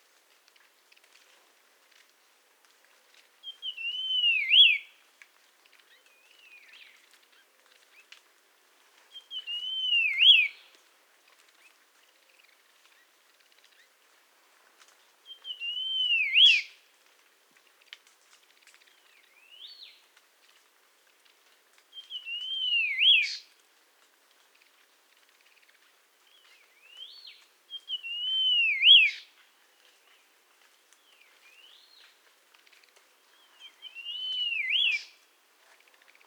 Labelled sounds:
Sunda Bush Warbler (Horornis vulcanius)
- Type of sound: song